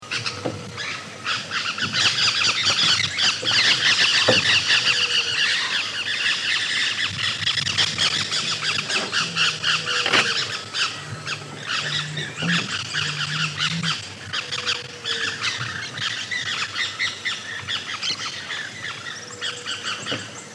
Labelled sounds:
Crimson-bellied Parakeet (Pyrrhura perlata)
- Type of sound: Calls in flight of a flock
- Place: Flor d'Oro, Noel Kempff Mercado NP, Santa Cruz, Bolivia
- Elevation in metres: 200
- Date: 2001-10-08 7:36
- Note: Recorded from a boat on the Río Itenez (aka Rio Guapore in Brazil)